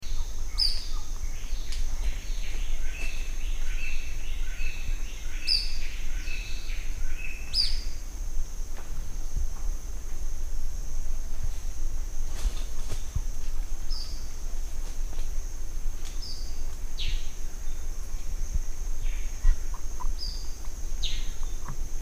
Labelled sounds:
Red-headed Manakin (Ceratopipra rubrocapilla)
- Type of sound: call, song
- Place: Margem esquerda do rio Juruena, Fontanilhas, Juína, Mato Grosso, Brazil
- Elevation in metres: 240
- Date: 2012-01-18 12:12